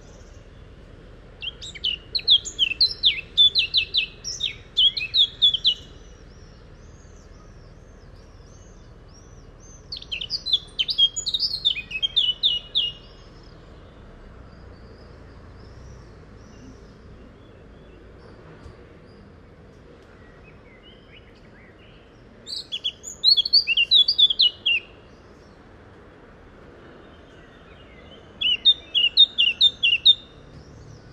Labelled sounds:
Eurasian Blackcap (Sylvia atricapilla)
- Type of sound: song